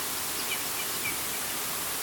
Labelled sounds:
Red Crossbill (Loxia curvirostra)
- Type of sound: flight call
- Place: Cabranosa, Sagres, Vila do Bispo, Faro, Portugal
- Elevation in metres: 60
- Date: 2020-09-14 06:45
- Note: not 100% sure